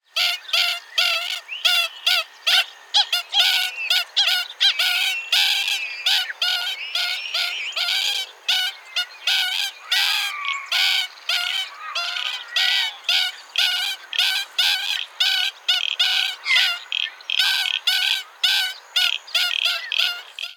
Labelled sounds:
Pied Stilt (Himantopus leucocephalus)
- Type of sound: call
- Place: Pitt Town Lagoon, New South Wales, Australia
- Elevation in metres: 0
- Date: 2015-10-02 17:30
- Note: Agitated calls